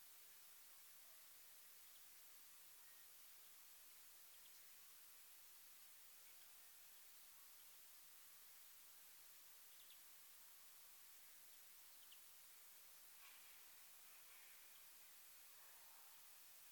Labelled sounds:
European Greenfinch (Chloris chloris)
- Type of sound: nocturnal flight call
- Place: Garraf (near Vilanova i la Geltrú), Barcelona, Catalunya, Spain
- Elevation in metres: 20
- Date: 2020-04-14 22:00